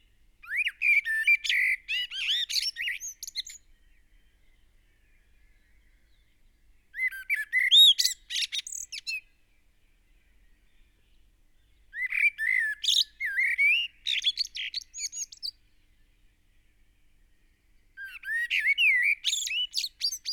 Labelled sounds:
Common Blackbird (Turdus merula)
- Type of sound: song